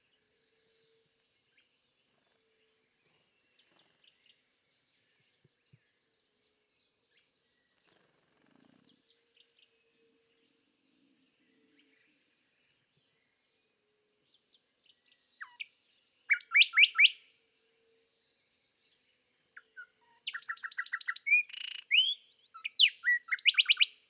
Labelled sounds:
Sinaloa Wren (Thryophilus sinaloa)
- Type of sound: song